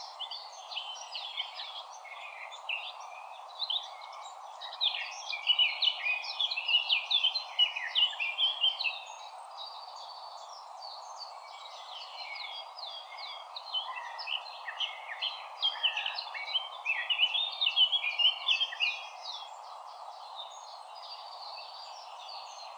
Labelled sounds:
Eurasian Blackcap (Sylvia atricapilla)
- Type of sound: song